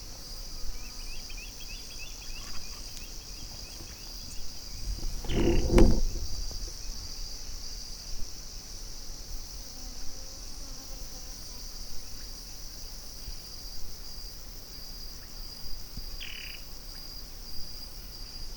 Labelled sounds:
Ochre-faced Tody-Flycatcher (Poecilotriccus plumbeiceps)
- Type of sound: song